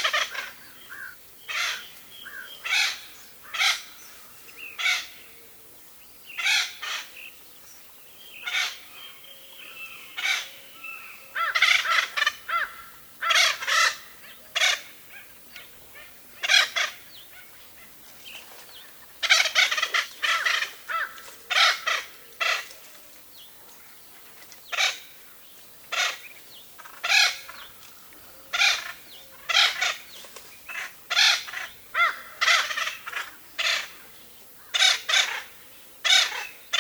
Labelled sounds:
Acorn Woodpecker (Melanerpes formicivorus)
- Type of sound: call